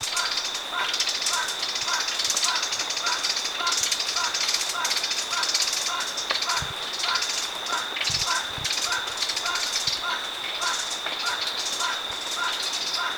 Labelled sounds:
Grey-breasted Wood Wren (Henicorhina leucophrys)
- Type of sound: call, song
- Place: Bosque La Meseta, Vereda San José de Suaita, Suaita, Santander, Colombia
- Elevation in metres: 1800
- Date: 2014-07-03 06:55